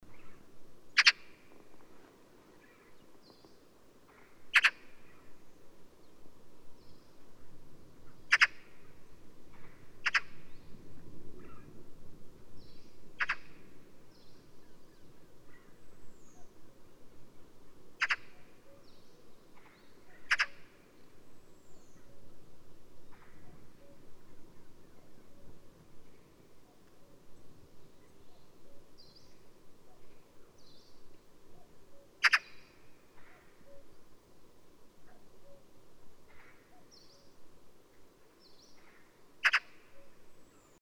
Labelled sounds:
Eurasian Magpie (Pica pica)
- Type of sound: call
- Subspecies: leucoptera
- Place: Chuluut Gol, Mongolia
- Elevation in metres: 2240
- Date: 2013-05-24 08:34